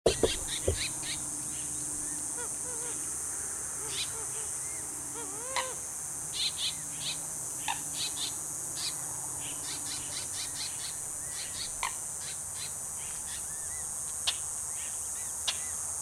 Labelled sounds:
Great-tailed Grackle (Quiscalus mexicanus)
- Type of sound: call
- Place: Veterans Oasis Park (near Chandler), Maricopa County, Arizona, United States
- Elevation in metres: 380
- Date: 2019-07-17 17:30